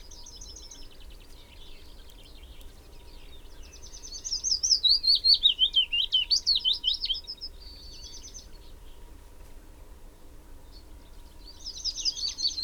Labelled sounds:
Willow Warbler (Phylloscopus trochilus)
- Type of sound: song